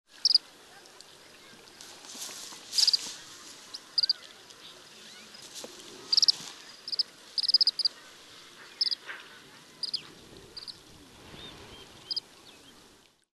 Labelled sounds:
Temminck's Stint (Calidris temminckii)
- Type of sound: call
- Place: Gefersa reservoir, Addis Ababa, Ethiopia
- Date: 2015-11-29 16:00